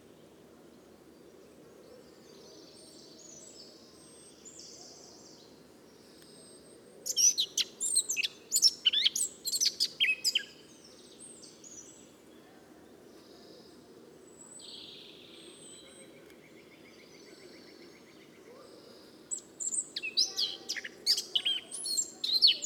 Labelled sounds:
Eurasian Blackcap (Sylvia atricapilla)
- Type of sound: song